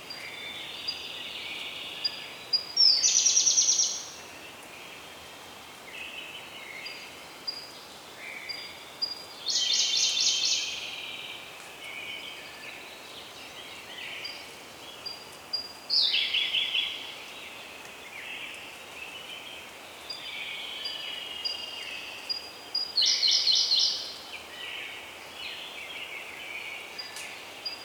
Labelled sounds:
Siberian Blue Robin (Larvivora cyane)